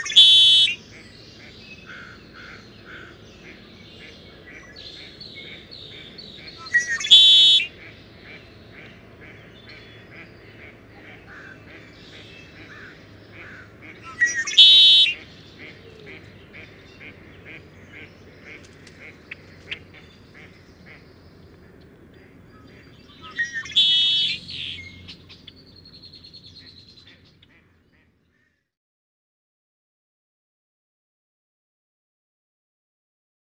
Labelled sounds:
Red-winged Blackbird (Agelaius phoeniceus)
- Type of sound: song